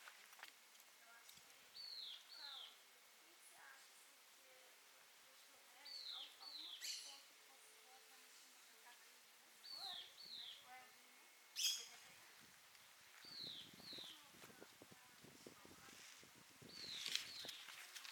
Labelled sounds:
Euler's Flycatcher (Lathrotriccus euleri)
- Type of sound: song
- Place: UCDB campus, Campo Grande, Mato Grosso do Sul, Brazil
- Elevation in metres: 650
- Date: 2017-04-09 08:30
- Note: Calling near edge of dense forest on college campus in outskirts of urban city. Recording high-pass filtered